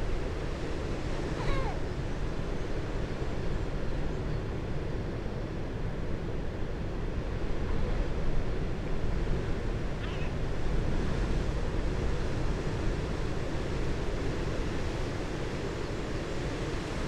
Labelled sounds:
Great Black-backed Gull (Larus marinus)
- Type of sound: flight call